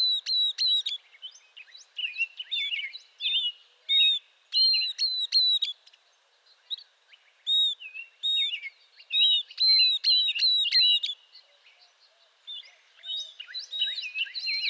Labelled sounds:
Northern Beardless Tyrannulet (Camptostoma imberbe)
- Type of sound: dawn song